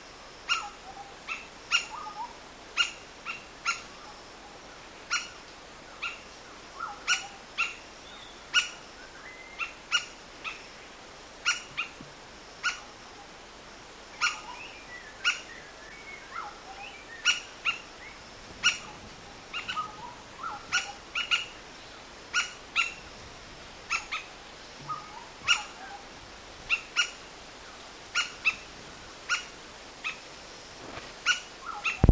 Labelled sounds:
Red-collared Woodpecker (Picus rabieri)
- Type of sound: call